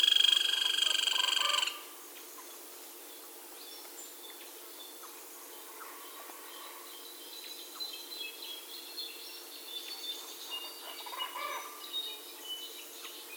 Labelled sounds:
Grey-crowned Woodpecker (Colaptes auricularis)
- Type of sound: song